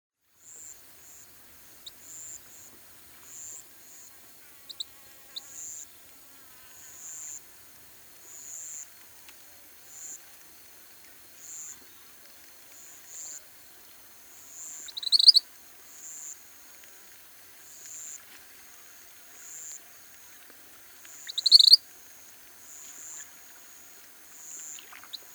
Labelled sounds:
Grey Kingbird (Tyrannus dominicensis)
- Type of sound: call
- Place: Flamingo Campground, Everglades National Park, Florida, United States
- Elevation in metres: 0
- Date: 2014-07-04 09:20
- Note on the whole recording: I think it was hidden in a small tree heavily filtered to remove boat engine from very nearby boat and the voices of the boat occupants were edited out in campground with scattered trees, by the shore of Florida Bay